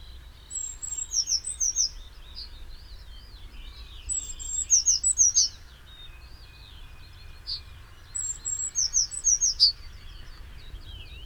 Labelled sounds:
Eurasian Blue Tit (Cyanistes caeruleus)
- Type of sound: call